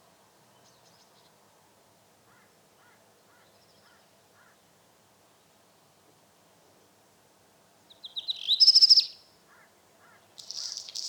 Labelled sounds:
Black Redstart (Phoenicurus ochruros)
- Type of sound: song